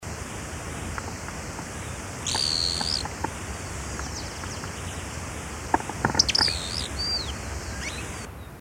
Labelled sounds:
Yellow-billed Tit-Tyrant (Anairetes flavirostris)
- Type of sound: call
- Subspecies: flavirostris
- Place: Chuquisaca: 11 road km NW Tarabuco, Bolivia
- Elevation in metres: 3300
- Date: 1995-03-10
- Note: Polylepis scrub. Ref.: NK CVIB 1-2